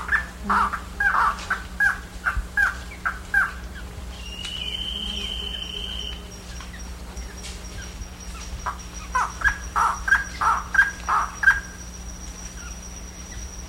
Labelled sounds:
Manu Antbird (Cercomacra manu)
- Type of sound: song